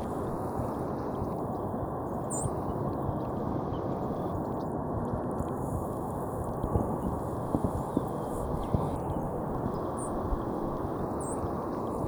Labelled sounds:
Sooty Fox Sparrow (Passerella unalaschcensis)
- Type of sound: call, flight call
- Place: Griffith Park (near Los Angeles), Los Angeles County, California, United States
- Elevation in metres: 300
- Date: 2022-11-05 08:00